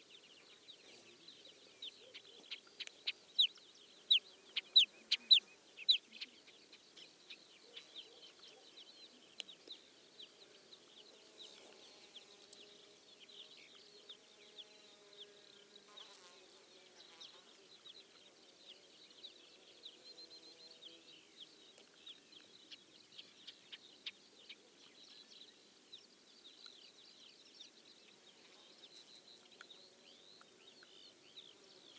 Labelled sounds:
Isabelline Wheatear (Oenanthe isabellina)